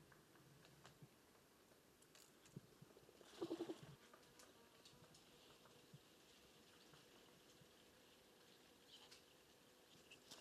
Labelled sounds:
Mexican Jay (Aphelocoma wollweberi)
- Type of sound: call